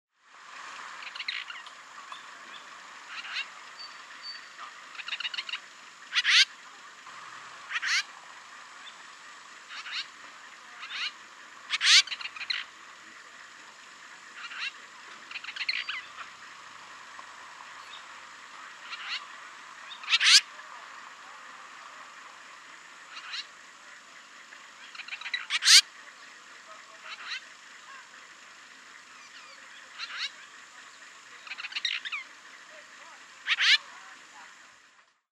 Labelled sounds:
Ashy Starling (Lamprotornis unicolor)
- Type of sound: call
- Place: Tarangire National Park, Manyara, Tanzania
- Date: 2019-10-29 16:30